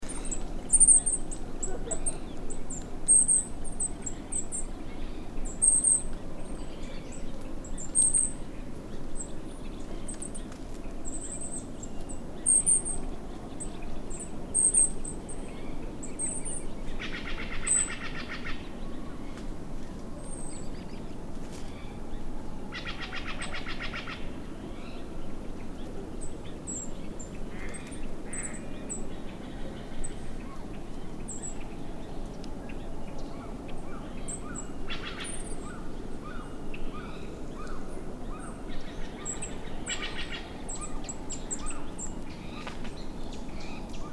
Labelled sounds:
Golden-crowned Kinglet (Regulus satrapa)